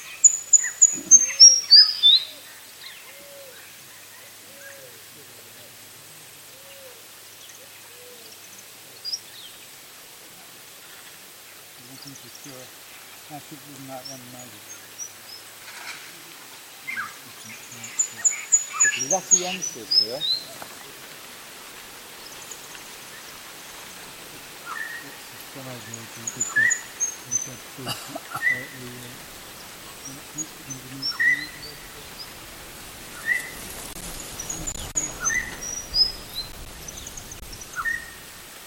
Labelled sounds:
Arafura Fantail (Rhipidura dryas)
- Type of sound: song